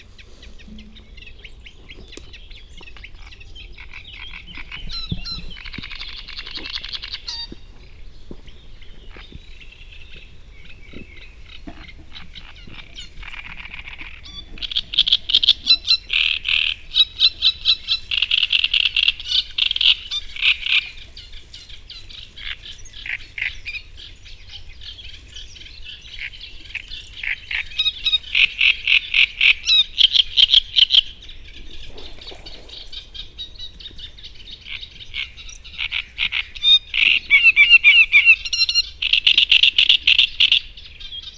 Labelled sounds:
Great Reed Warbler (Acrocephalus arundinaceus)
- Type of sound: song
- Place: Arrondissement de Commercy (near Nonsard-Lamarche), Meuse, Grand Est, France
- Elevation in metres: 220
- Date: 2023-05-13 16:30